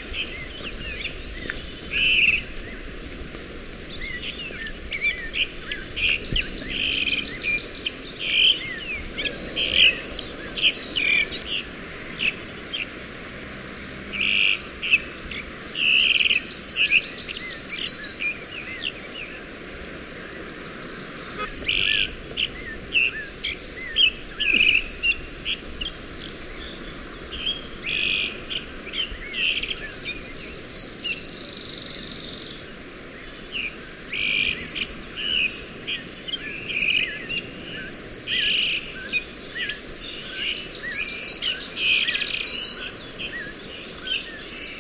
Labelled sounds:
Long-tailed Thrush (Zoothera dixoni)
- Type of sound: song